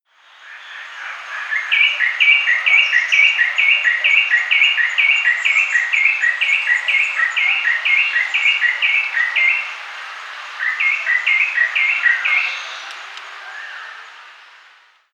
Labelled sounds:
Rufous-tailed Tailorbird (Orthotomus sericeus)
- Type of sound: song
- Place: Irawan Eco Park, Puerto Princesa, Palawan, MIMAROPA, Philippines
- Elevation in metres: 50
- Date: 2024-03-19 16:20